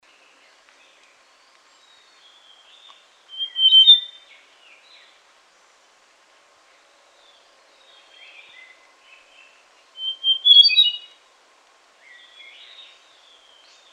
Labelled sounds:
White-tailed Robin (Myiomela leucura)
- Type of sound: song
- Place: Qipanshang National Forest Park, Kunming Shi, Yunnan Sheng, China
- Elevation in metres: 2400
- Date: 2002-06-23 08:28